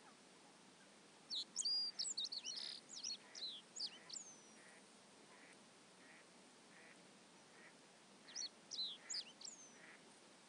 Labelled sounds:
Common Reed Bunting (Emberiza schoeniclus)
- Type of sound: song